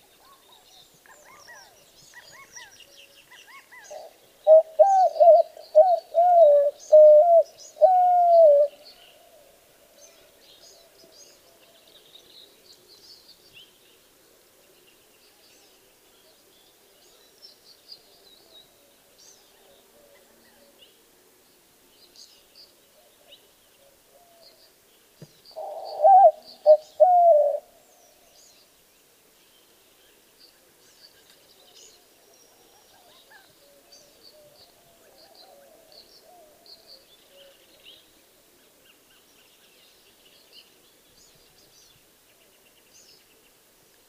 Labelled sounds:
White-winged Dove (Zenaida asiatica)
- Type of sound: song